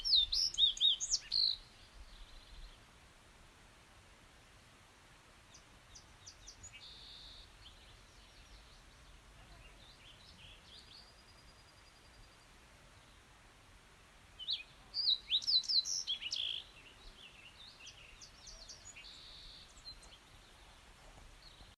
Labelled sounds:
Slate-colored Fox Sparrow (Passerella schistacea)
- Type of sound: song